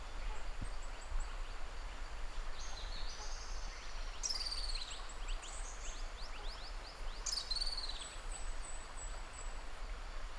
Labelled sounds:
Asian Emerald Cuckoo (Chrysococcyx maculatus)
- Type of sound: song
- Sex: male
- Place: Garbhanga Forest (near Guwahati), Kamrup Metropolitan, Assam, India
- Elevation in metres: 90
- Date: 2019-04-23 07:30